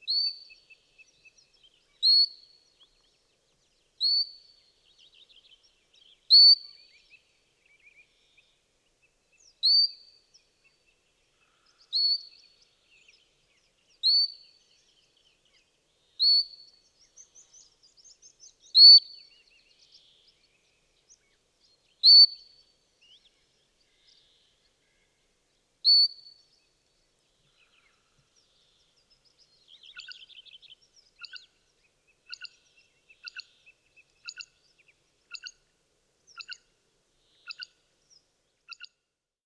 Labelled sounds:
Great Grey Shrike (Lanius excubitor)
- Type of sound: song